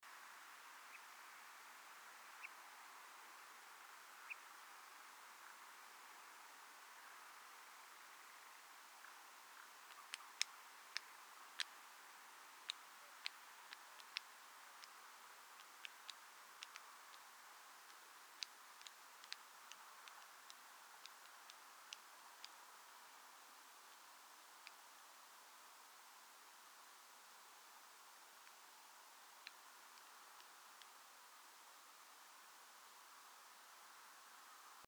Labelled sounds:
European Nightjar (Caprimulgus europaeus)
- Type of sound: call, flight call
- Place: Mookerhei, Mook en Middelaar, Limburg, Netherlands
- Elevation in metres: 40
- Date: 2019-05-29 23:28
- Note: Night recording. Wingbeats